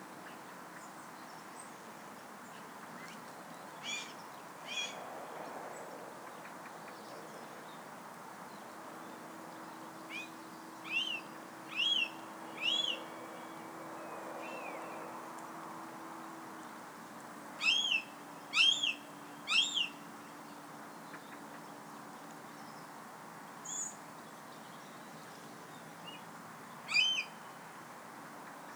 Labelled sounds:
Common Buzzard (Buteo buteo)
- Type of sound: call